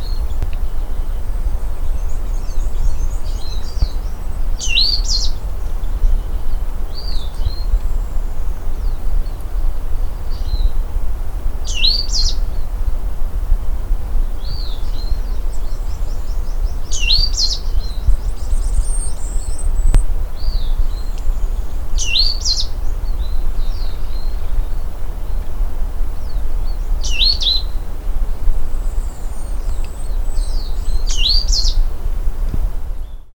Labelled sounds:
Grey-eared Brushfinch (Atlapetes melanolaemus)
- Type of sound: song